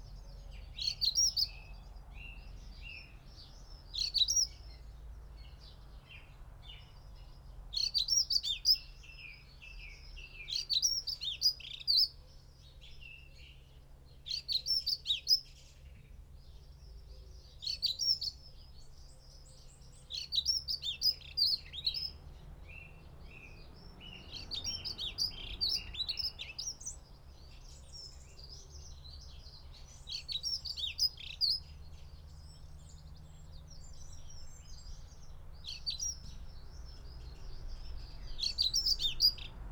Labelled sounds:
Dunnock (Prunella modularis)
- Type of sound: song